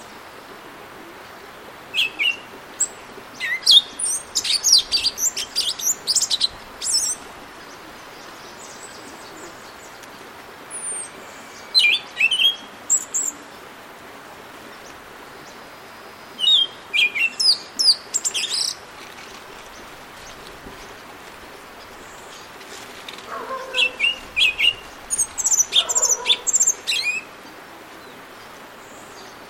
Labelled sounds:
Pale-eyed Thrush (Turdus leucops)
- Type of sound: song